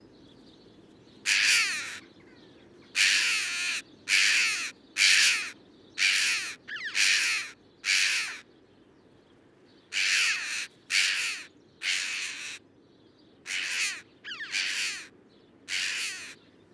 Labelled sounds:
Red-billed Chough (Pyrrhocorax pyrrhocorax)
- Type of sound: call
- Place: Kilchoman, Argyll and Bute, Scotland, United Kingdom
- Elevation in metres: 40
- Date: 2018-05-20 13:00
- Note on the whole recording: small flock perched; HPF 150Hz for background surf